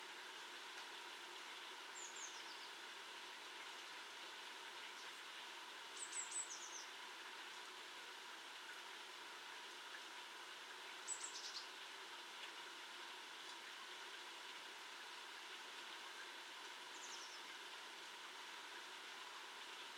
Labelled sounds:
Eurasian Blue Tit (Cyanistes caeruleus)
- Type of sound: song
- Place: Edsgatan, Karlstad, Värmlands län, Sweden
- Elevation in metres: 60
- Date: 2020-10-11 07:30